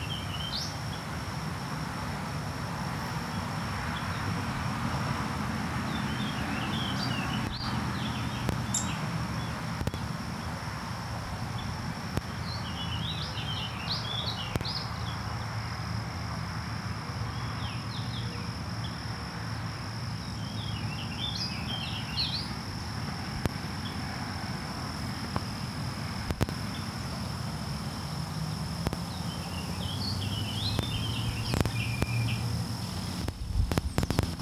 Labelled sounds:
Warbling Vireo (Vireo gilvus)
- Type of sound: song